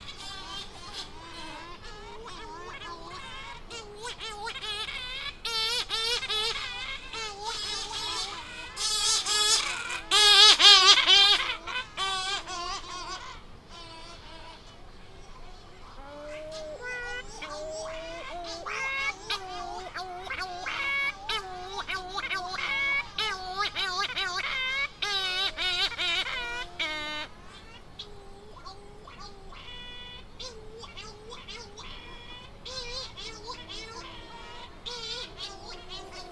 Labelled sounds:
Cory's Shearwater (Calonectris borealis)
- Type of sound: duet, nocturnal flight call, song
- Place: Fajã da Serreta, Angra do Heroísmo, Azores, Portugal
- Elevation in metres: 50
- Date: 2022-04-30 20:47